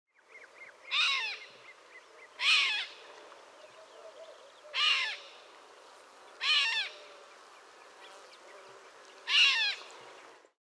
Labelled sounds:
Chimango Caracara (Milvago chimango)
- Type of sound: call
- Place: North of Cafayate, Salta, Argentina
- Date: 2013-10-14 07:00